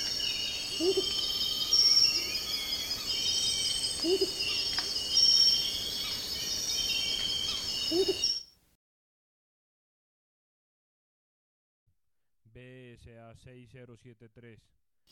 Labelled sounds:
Amazonian Motmot (Momotus momota)